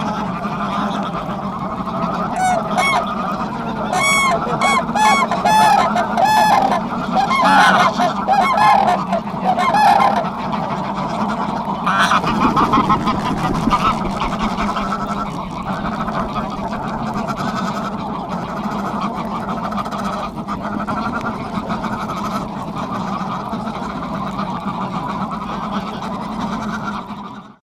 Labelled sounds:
Greylag Goose (Anser anser)